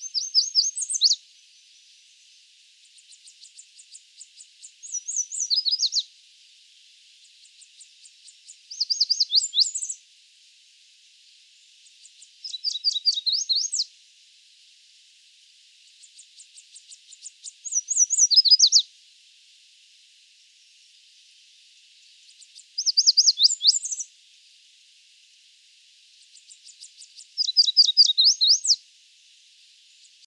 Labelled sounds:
American Yellow Warbler (Setophaga aestiva)